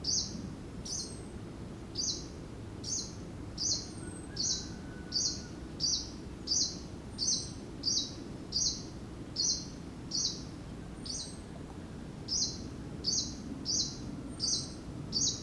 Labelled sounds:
Greenish Warbler (Phylloscopus trochiloides)
- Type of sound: call